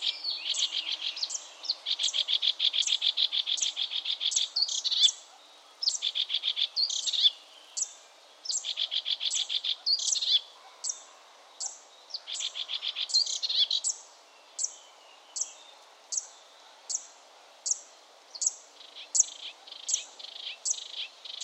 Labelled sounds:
Melodious Warbler (Hippolais polyglotta)
- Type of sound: song